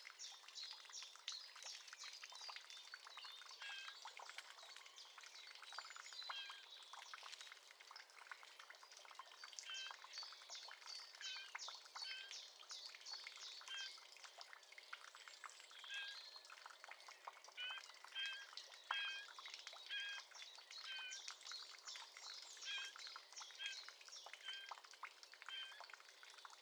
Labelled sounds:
Eurasian Blackcap (Sylvia atricapilla)